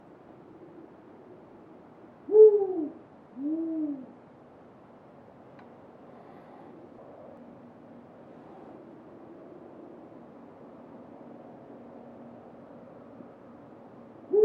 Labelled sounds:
Spotted Eagle-Owl (Bubo africanus)
- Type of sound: call
- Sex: male
- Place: Grahamstown, Western District, Eastern Cape, South Africa
- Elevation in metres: 600
- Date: 2019-08-06 00:30
- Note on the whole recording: Male Spotted Eagle-owl calling from the roof of a house at midnight in mid winter on a calm night